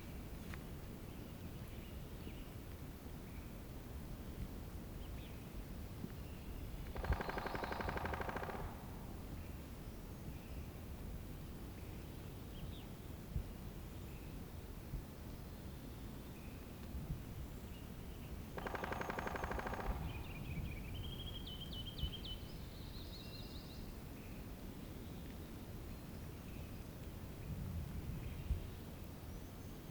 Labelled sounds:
American Three-toed Woodpecker (Picoides dorsalis)
- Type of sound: drumming